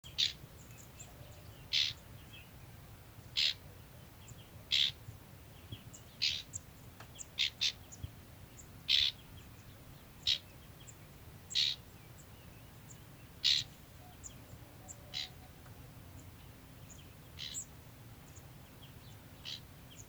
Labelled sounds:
Eurasian Reed Warbler (Acrocephalus scirpaceus)
- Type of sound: call
- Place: Monte Redondo, Leiria, Leiria, Portugal
- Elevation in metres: 0
- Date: 2018-07-21 07:30